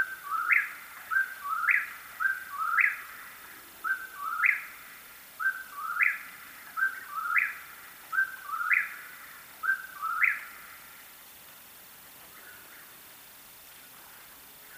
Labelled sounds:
Eastern Whip-poor-will (Antrostomus vociferus)